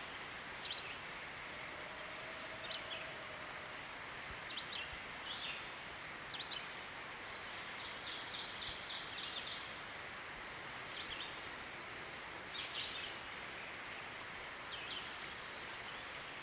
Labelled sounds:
Eastern Screech Owl (Megascops asio)
- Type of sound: song